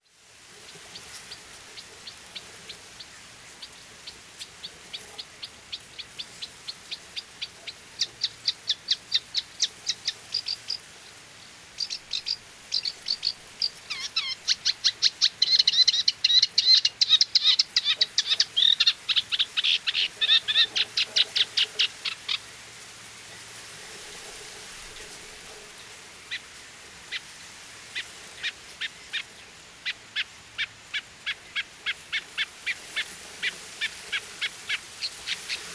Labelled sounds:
Eurasian Reed Warbler (Acrocephalus scirpaceus)
- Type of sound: song
- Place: Marjal dels Moros (Sagunt), Valencia, Comunidad Valenciana, Spain
- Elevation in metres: 0
- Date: 2020-06-23 10:30
- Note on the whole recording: Ave cantando desde un carrizal con algún Tamarix aislado, cerca de lámina de agua somera